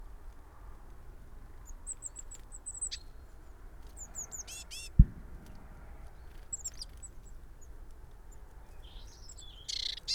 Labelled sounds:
Eurasian Blue Tit (Cyanistes caeruleus)
- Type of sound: call, wing beats
- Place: Ryedale District (near West Lutton), North Yorkshire, England, United Kingdom
- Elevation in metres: 100
- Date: 2017-01-29 09:07